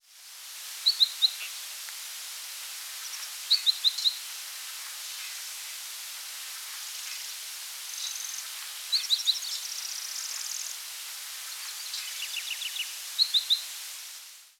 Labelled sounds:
Long-tailed Rosefinch (Carpodacus sibiricus)
- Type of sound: call
- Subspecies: sibiricus
- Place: 乌尔旗汗东北(NE Wuerqihan), China
- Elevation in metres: 750
- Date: 2023-07-15 08:52